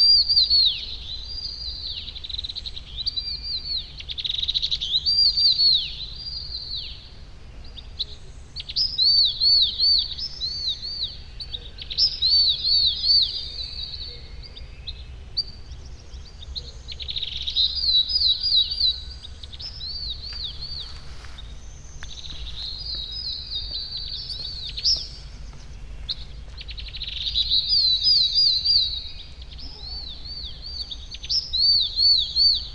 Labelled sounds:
Vinous-throated Parrotbill (Sinosuthora webbiana)
- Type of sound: song